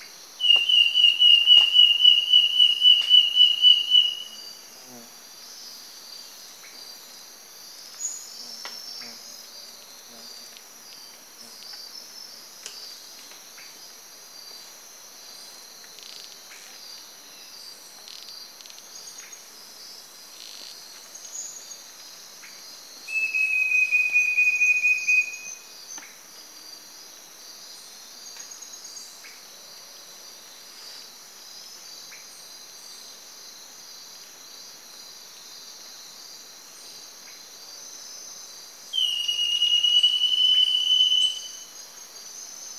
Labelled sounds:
Wing-banded Wren (Microcerculus bambla)
- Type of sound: song